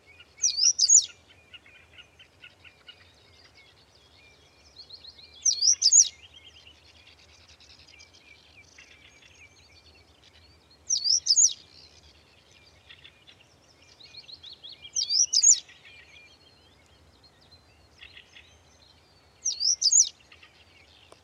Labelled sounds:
Citrine Wagtail (Motacilla citreola)
- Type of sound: song